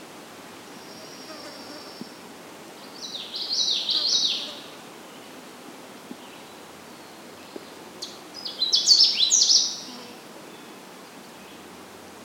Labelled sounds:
Canada Warbler (Cardellina canadensis)
- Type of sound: song